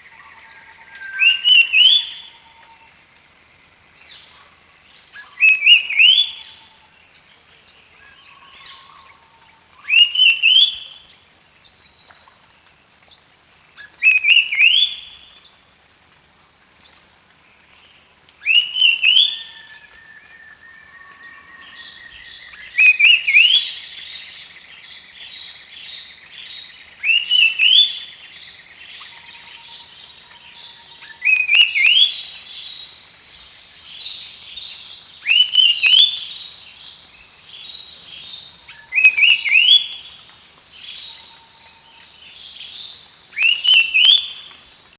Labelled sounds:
White-chested Babbler (Pellorneum rostratum)
- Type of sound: song